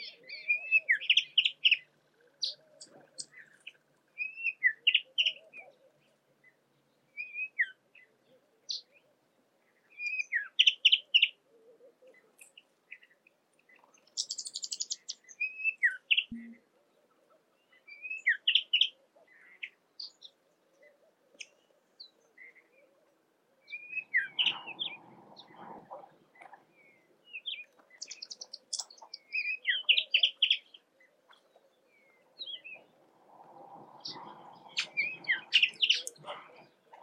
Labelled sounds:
Chestnut-vented Warbler (Curruca subcoerulea)
- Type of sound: song
- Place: Klerksdorp, Southern DC, North West, South Africa
- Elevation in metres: 1400
- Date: 2018-05-22 07:30
- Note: Microphone noise reduced. Fairly thick growth in thornveld. Remained well hidden for long periods